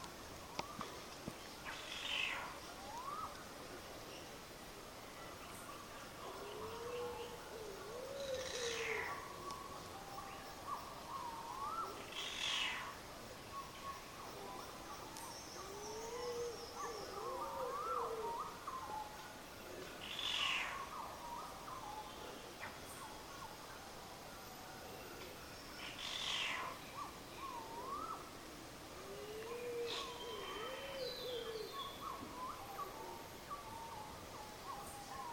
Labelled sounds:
Southern Variable Pitohui (Pitohui uropygialis)
- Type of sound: alarm call
- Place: Lake Murray, Middle Fly, Western Province, Papua New Guinea
- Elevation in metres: 40
- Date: 2016-06-13 08:00